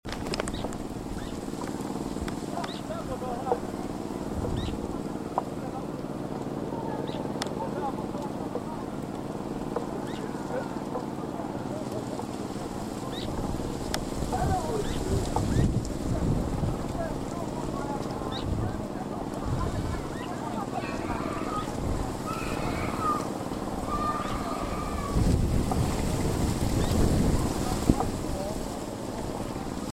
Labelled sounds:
Egyptian Plover (Pluvianus aegyptius)
- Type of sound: call
- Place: Sapeliga, White Volta, Upper East, Ghana
- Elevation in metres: 180
- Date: 2015-04-03 09:00
- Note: Four birds on a sandbar in the White Volta at the usual site; this recording is of a subadult with buffy forehead and bend of wing calling repeatedly with an adult nearby